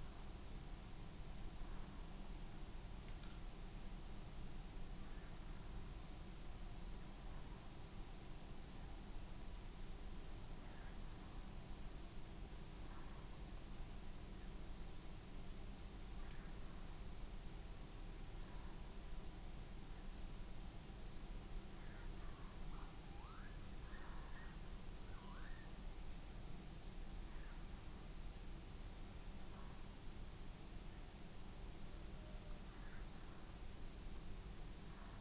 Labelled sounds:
Tawny Owl (Strix aluco)